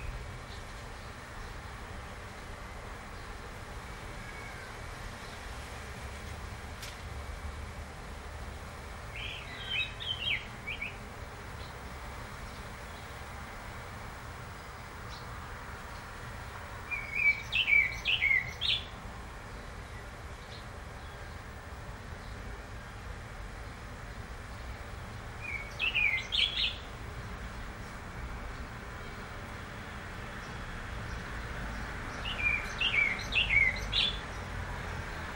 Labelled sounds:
Karoo Thrush (Turdus smithi)
- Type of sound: song